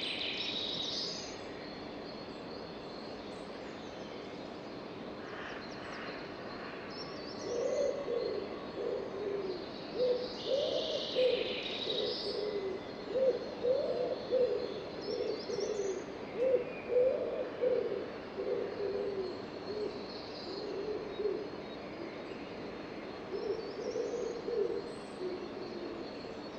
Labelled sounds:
Common Wood Pigeon (Columba palumbus)
- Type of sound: song